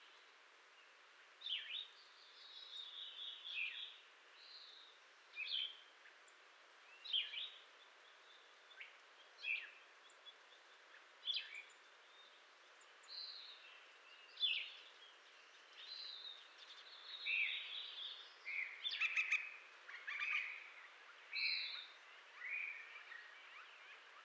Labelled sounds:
Plumbeous Vireo (Vireo plumbeus)
- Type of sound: song